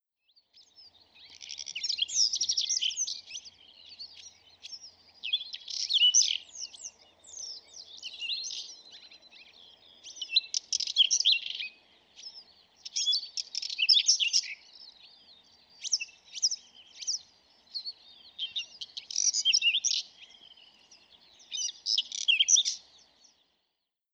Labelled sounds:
Whinchat (Saxicola rubetra)
- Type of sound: song
- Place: Degernäs, Umeå, Västerbottens län, Sweden
- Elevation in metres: 10
- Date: 2021-05-16 10:00